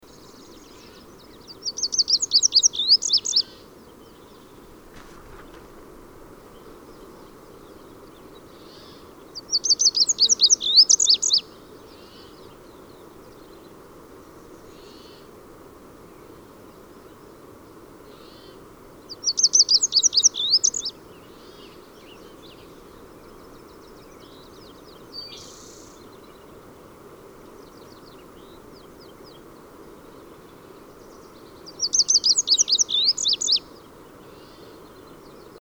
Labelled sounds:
Lazuli Bunting (Passerina amoena)
- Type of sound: song
- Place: Ellis Rd, Amador County, California, United States
- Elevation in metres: 1900
- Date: 2014-05-28 08:20